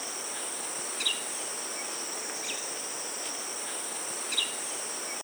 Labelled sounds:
Philippine Leaf Warbler (Phylloscopus olivaceus)
- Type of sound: call
- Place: Davao City, Davao del Sur, Davao Region, Philippines
- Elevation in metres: 1100
- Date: 1985-03-23 11:00